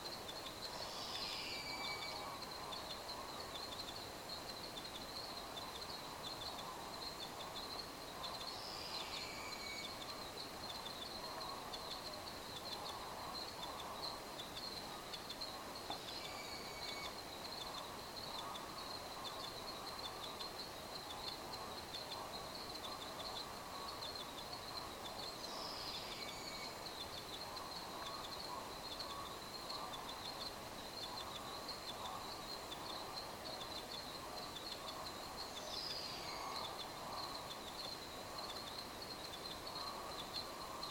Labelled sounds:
Lesser Sooty Owl (Tyto multipunctata)
- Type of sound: call